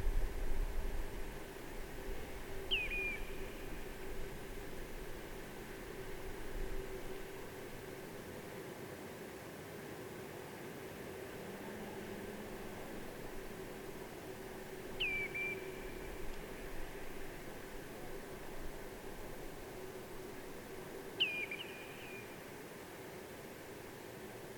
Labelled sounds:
Common Redshank (Tringa totanus)
- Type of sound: nocturnal flight call